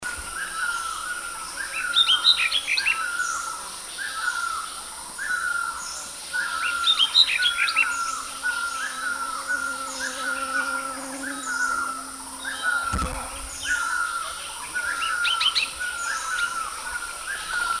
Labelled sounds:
Ashy Bulbul (Hemixos flavala)
- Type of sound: song
- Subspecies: davisoni
- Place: Kaeng Krachan National Park, KM 26-29, Phetchaburi, Thailand
- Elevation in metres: 750
- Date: 2012-01-25